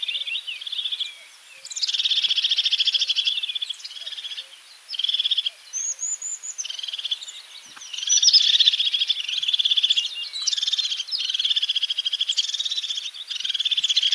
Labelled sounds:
European Crested Tit (Lophophanes cristatus)